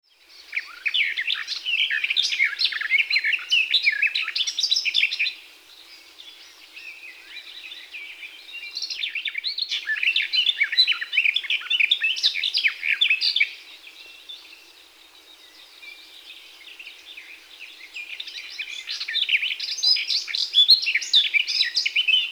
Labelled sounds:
Garden Warbler (Sylvia borin)
- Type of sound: song
- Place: Hornborgasjön, Västra Götalands län, Sweden
- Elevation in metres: 120
- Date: 1966-06-11 00:00